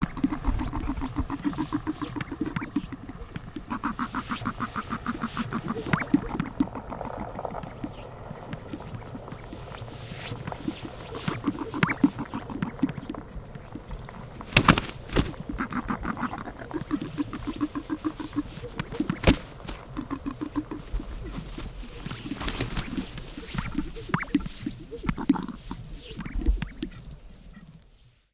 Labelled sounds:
Sage Grouse (Centrocercus urophasianus)
- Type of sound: song
- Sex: male
- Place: Grouse lek, Jackson County, Colorado, United States
- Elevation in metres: 2600
- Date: 2017-04-30 5:18
- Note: Two fighting males defending a leking territory